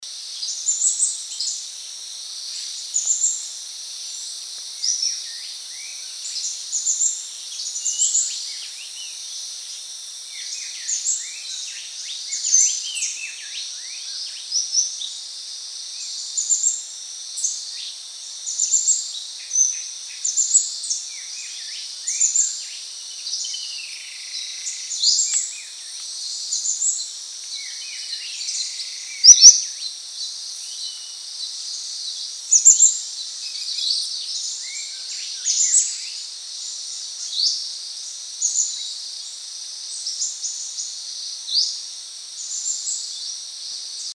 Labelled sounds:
Purple-throated Sunbird (Leptocoma sperata)
- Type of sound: call
- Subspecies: trochilus
- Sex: male
- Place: trail behind HQ, Paranas, Samar National Park, Eastern Visayas, Philippines
- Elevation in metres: 160
- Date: 2020-02-20 14:38